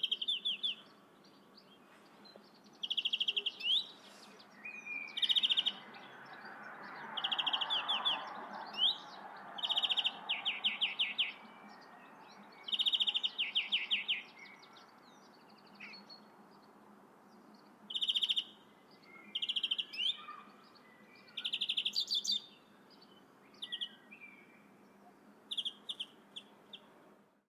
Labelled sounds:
European Greenfinch (Chloris chloris)
- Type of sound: song